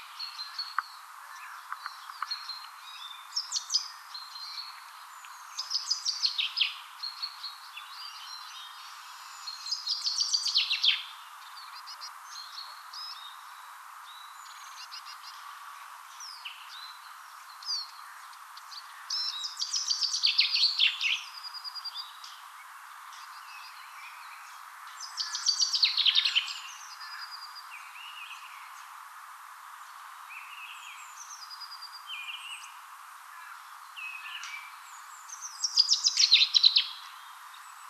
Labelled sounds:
Common Chaffinch (Fringilla coelebs)
- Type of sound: song